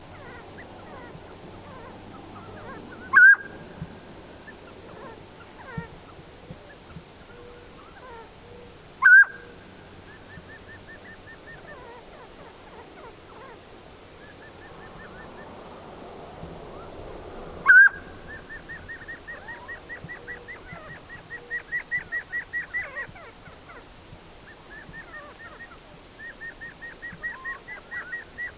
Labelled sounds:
Mountain Quail (Oreortyx pictus)
- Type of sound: call
- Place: Mile 0.75, Upper Big Tujunga Canyon Road, San Gabriel Mountains, Los Angeles County, California, United States
- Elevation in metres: 1100
- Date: 2014-04-13 07:03
- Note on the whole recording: Recorded in an area of chaparral that burned in September 2009. Some of the area is still open. This area has a lot of chamise. Equipment: Olympus LS-10S, Sennheiser ME62, and a Telinga 22 inch dish